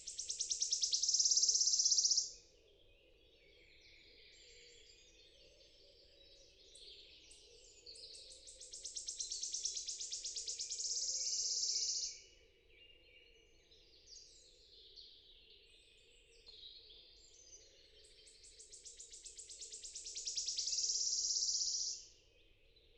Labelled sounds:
Wood Warbler (Phylloscopus sibilatrix)
- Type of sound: song